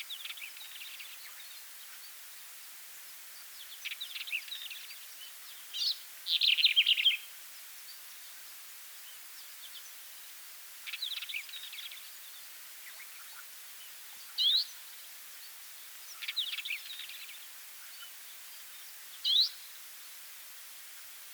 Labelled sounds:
Pied Wheatear (Oenanthe pleschanka)
- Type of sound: song
- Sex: male
- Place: Khustain Nuruu National Park, Argalant, Töv, Mongolia
- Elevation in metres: 1600
- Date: 2017-06-05 05:29
- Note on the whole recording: Singing from the top of a birch on a steep, rocky slope